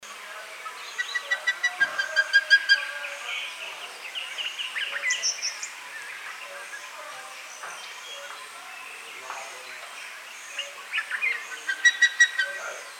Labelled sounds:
Crowned Eagle (Stephanoaetus coronatus)
- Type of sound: call
- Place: Rondo Retreat garden and nearby trail system, Kakamega Forest, Kakamega County, Kenya
- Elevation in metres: 1600
- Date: 2018-11-22 12:26